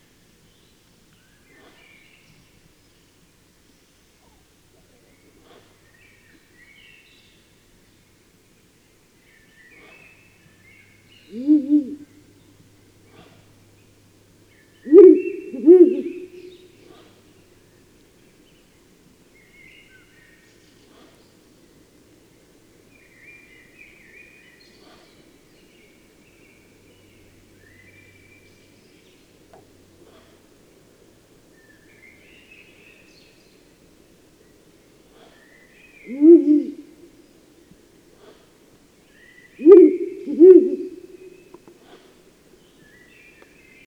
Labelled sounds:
Ural Owl (Strix uralensis)
- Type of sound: song